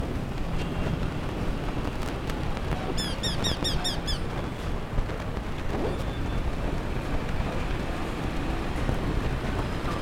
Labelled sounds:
Bat Falcon (Falco rufigularis)
- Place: Iquitos, Maynas, Loreto, Peru
- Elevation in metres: 100
- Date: 2021-07-11 13:30